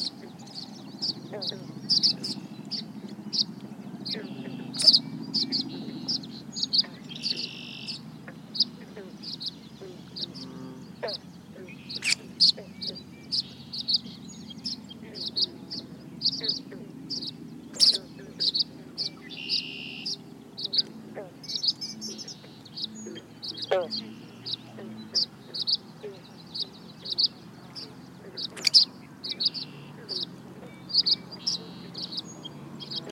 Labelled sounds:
Tree Swallow (Tachycineta bicolor)
- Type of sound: begging call